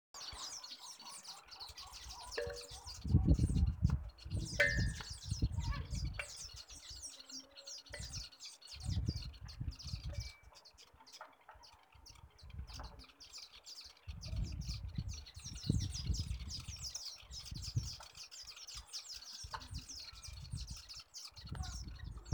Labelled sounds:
Eastern Golden Weaver (Ploceus subaureus)
- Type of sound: song
- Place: kwakilusu, oloitoktok, Kenya
- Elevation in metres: 1400
- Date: 2017-10-30 16:30
- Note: males singing near the nest at the start of breeding season